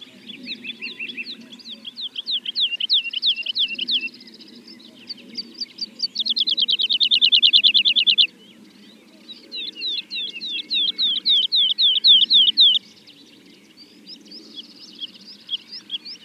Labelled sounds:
Woodlark (Lullula arborea)
- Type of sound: song